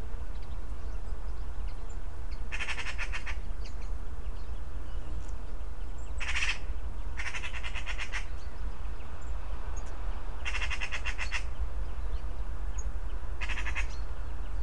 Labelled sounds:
Eurasian Magpie (Pica pica)
- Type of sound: call